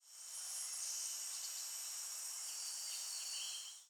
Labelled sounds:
Brown-streaked Flycatcher (Muscicapa williamsoni)
- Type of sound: call
- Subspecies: umbrosa
- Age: juvenile
- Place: Gunung Nuang Recreational Forest, Hulu Langat District (near Hulu Langat), Selangor, Malaysia
- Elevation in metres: 160
- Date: 2022-07-17 09:30